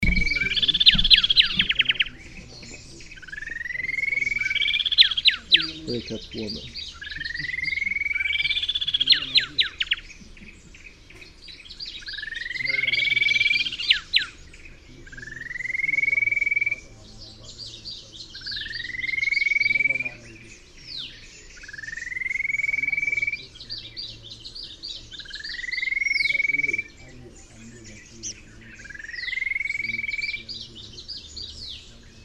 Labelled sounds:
Grey-capped Warbler (Eminia lepida)
- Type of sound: song
- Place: Naro Moru River Lodge, Kieni East, Nyeri County, Kenya
- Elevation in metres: 1900
- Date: 2022-11-16 10:00